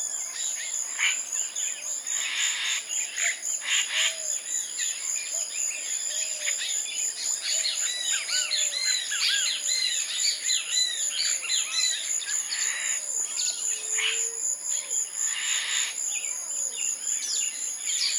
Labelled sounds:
Oriole Blackbird (Gymnomystax mexicanus)